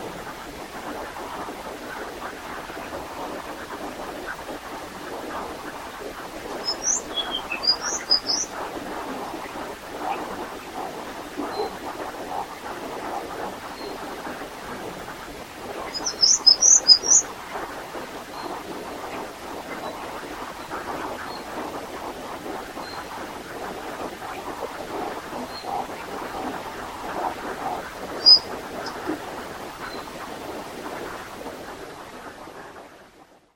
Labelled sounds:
Semicollared Flycatcher (Ficedula semitorquata)